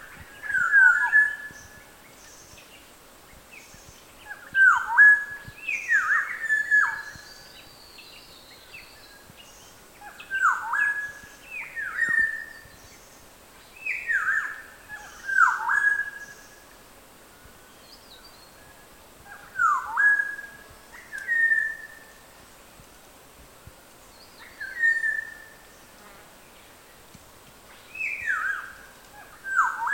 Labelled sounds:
Maroon Oriole (Oriolus traillii)
- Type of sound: song
- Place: KM21 Ridge Trail, Doi Angkhang, Chiang Mai, Thailand
- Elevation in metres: 1600
- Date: 2014-03-01 10:30
- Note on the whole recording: Two birds high up in trees, on evergreen slope with bamboo, below km 21. Probably territorial conflict, as no play-back was used